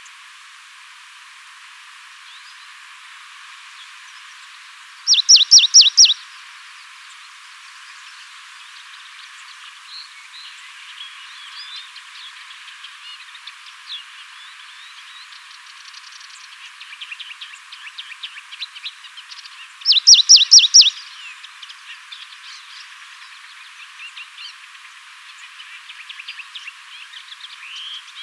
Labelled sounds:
Dusky Warbler (Phylloscopus fuscatus)
- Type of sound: song